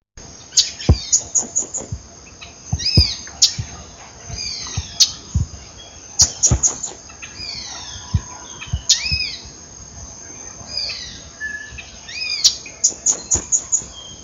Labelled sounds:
Cebu Flowerpecker (Dicaeum quadricolor)
- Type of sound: call, song
- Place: Tabunan, Cebu, Philippines
- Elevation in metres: 500
- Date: 1997-01-24 10:00
- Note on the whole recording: This recording was previously uploaded on Project Avocet as AV 8891. (The recording was slightly clipped). The bird was permanently feeding on flowers just in front of my observation platform. Occassionaly singing and calling. I watched it for hours in a row at less then two meters distance.... (unfortunately, my camera was stolen a week earlier ...). This is probably now one of the rarest birds in Asia